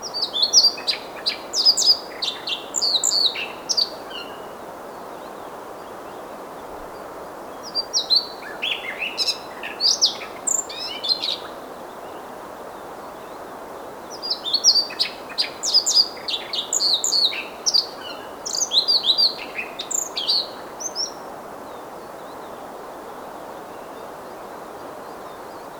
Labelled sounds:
Siberian Rubythroat (Calliope calliope)